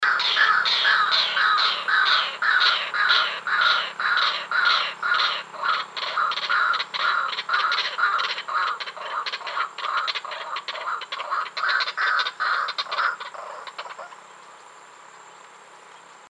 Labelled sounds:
White-breasted Waterhen (Amaurornis phoenicurus)
- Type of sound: call
- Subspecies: phoenicurus
- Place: North Siberut, Kepulauan Mentawai, West Sumatra, Indonesia
- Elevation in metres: 50
- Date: 2019-08-25 18:00